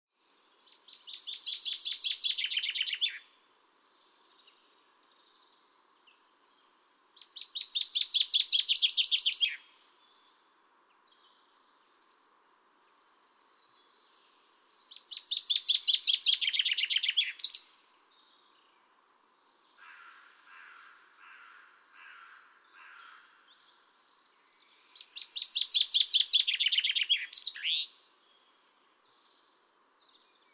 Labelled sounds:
Common Chaffinch (Fringilla coelebs)
- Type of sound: song
- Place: Tessenderlo, Limburg, Vlaanderen, Belgium
- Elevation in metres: 40
- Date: 2018-03-14 11:30